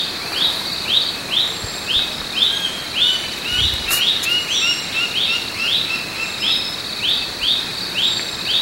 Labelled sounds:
Bay Woodpecker (Blythipicus pyrrhotis)
- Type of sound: call
- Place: Manmao, Arunachal Pradesh, India
- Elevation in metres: 550
- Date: 2013-10-22 09:00
- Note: The bird in the background, calls once